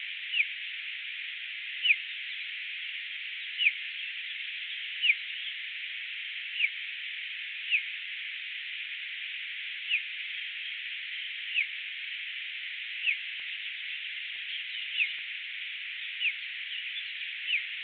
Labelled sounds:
Eurasian Bullfinch (Pyrrhula pyrrhula)
- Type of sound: call
- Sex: male
- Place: Pyrénées National Park (near Laruns), Pyrénées-Atlantiques, Aquitaine, France
- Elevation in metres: 800
- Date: 2014-04-23 19:00